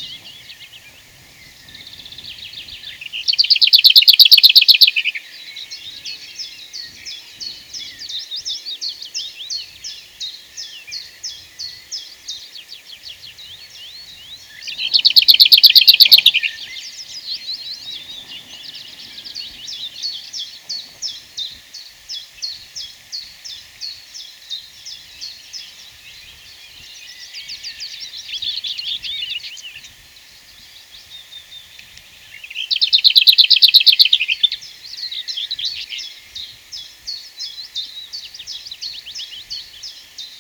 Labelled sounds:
Lesser Whitethroat (Curruca curruca)
- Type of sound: song